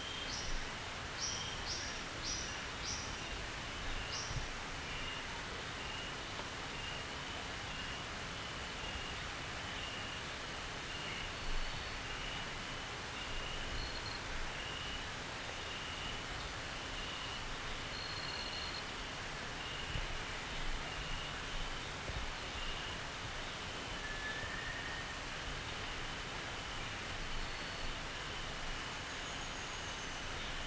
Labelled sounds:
Little Tinamou (Crypturellus soui)
- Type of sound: song
- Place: Corregimiento de Bitaco, Finca Montebello, Chicoral, La Cumbre, Valle del Cauca, Colombia
- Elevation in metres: 2020